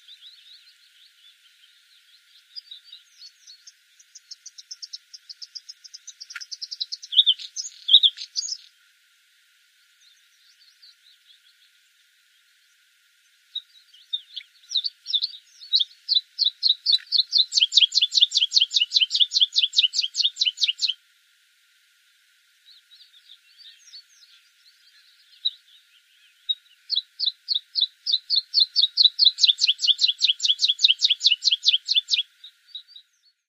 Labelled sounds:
Bluethroat (Luscinia svecica)
- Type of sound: song